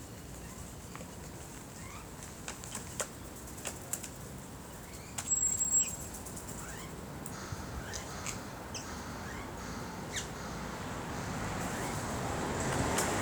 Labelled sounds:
Australian White Ibis (Threskiornis molucca)
- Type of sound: call